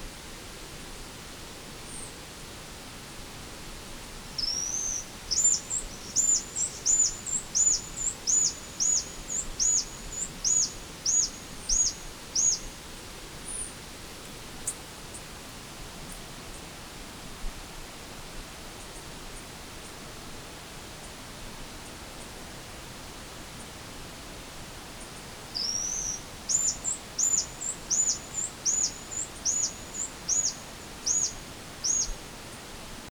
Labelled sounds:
Slaty-backed Chat-Tyrant (Ochthoeca cinnamomeiventris)
- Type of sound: song